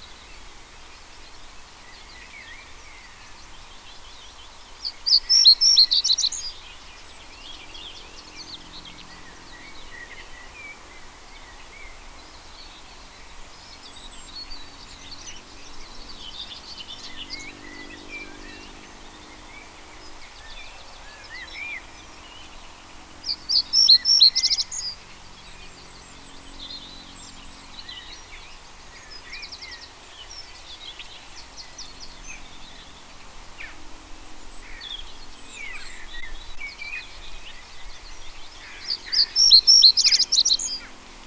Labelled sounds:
Common Reed Bunting (Emberiza schoeniclus)
- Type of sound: song